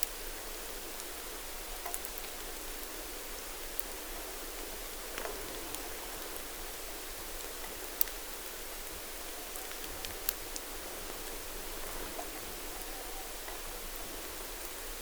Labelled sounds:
Boreal Owl (Aegolius funereus)
- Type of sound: song